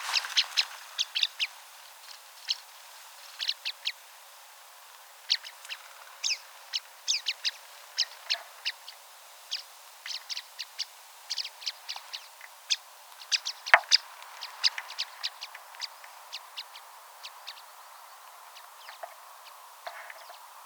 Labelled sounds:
Blyth's Pipit (Anthus godlewskii)
- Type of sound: call, flight call
- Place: Baikal Ringing Station, Tankhoy, Irkutsk, Russian Federation
- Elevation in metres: 440
- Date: 2018-05-15 16:24
- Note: Volume increase and high pass filter used. While walking through a grass dominated open field 15 richard's pipits flew up